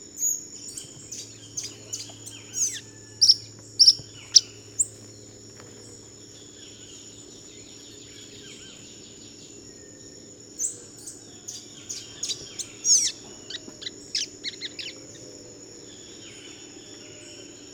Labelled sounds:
Scaly-breasted Hummingbird (Phaeochroa cuvierii)
- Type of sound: song